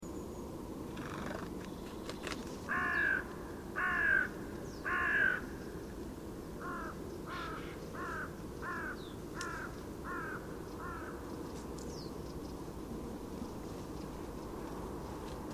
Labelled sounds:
Carrion Crow (Corvus corone)
- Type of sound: call
- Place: Joyeux, Ain, Auvergne-Rhône-Alpes, France
- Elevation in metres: 300
- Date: 2018-12-28 09:00
- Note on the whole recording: Corneilles qui s'appellent